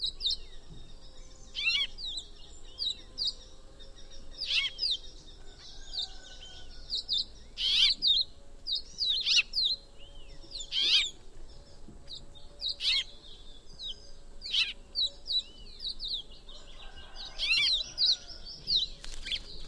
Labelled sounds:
House Finch (Haemorhous mexicanus)
- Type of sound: call
- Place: Cumbres de Aquila, Ver, Mexico
- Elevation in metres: 2500
- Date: 2015-07-18 11:00